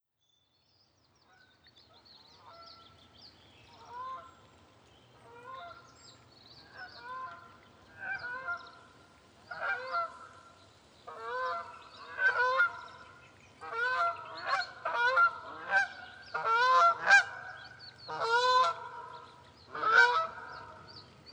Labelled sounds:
Canada Goose (Branta canadensis)
- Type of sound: flight call
- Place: Norum, Robertsfors Ö, Robertsfors Municipality, Västerbottens län, Sweden
- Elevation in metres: 0
- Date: 2022-06-25 20:00